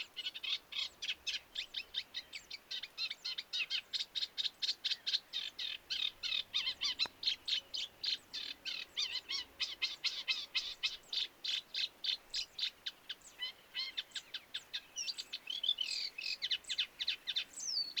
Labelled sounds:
Eurasian Reed Warbler (Acrocephalus scirpaceus)
- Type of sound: song